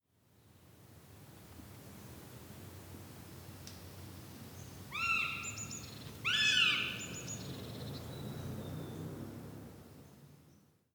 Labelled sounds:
Northern Goshawk (Accipiter gentilis)
- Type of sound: call, wailing call
- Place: Naturpark Stromberg-Heuchelberg, Baden-Württemberg, Germany
- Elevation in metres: 400
- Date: 2020-03-27 15:17
- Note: Unattended recording from frequently used forest track in mixed forest. High-pass filter 75 Hz 48 dB, 400 Hz 6 dB, Volume +5 dB. Equipment: Sony PCM-D100. Extract from XC555698. Not exact location due to conservation. Under the wings of Northern Goshawk - Goshawk calls